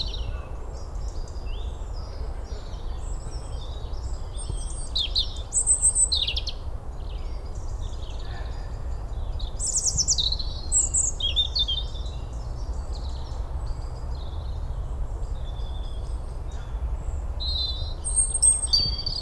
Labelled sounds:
European Robin (Erithacus rubecula)
- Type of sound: song